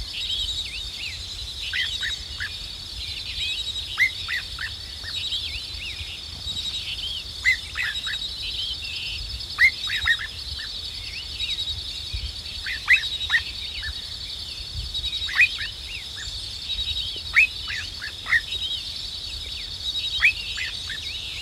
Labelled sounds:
Maranon Crescentchest (Melanopareia maranonica)